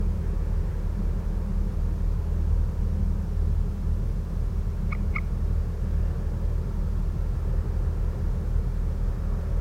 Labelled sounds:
Common Moorhen (Gallinula chloropus)
- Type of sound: nocturnal flight call
- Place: Devesa de L'Albufera, Valencia, Spain
- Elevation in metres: 0
- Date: 2024-03-24 04:30